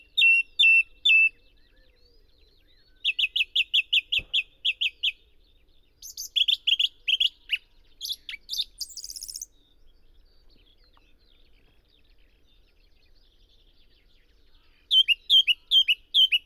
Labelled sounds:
Song Thrush (Turdus philomelos)
- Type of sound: song
- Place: Ryedale District (near Helperthorpe), North Yorkshire, England, United Kingdom
- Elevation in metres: 80
- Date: 2017-06-08 04:59
- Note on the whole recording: Song thrush song ... not filtered ... parabolic ... early recordings with a Sound Devices MixPre 3 ... background noise